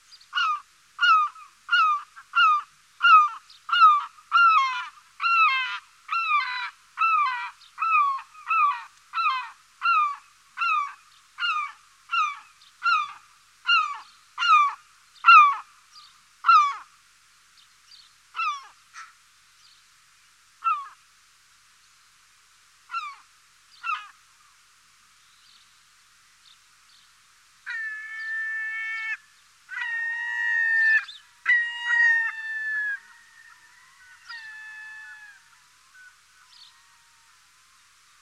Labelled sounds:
European Herring Gull (Larus argentatus)
- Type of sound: flight call, song
- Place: Straumsbukta SNI, Norway
- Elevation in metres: 10
- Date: 2013-03-17 05:30
- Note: Telinga stereo